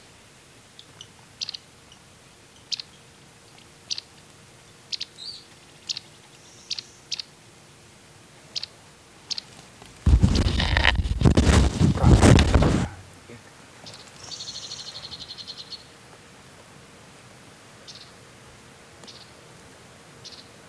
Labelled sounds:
White-throated Tyrannulet (Mecocerculus leucophrys)
- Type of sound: dawn song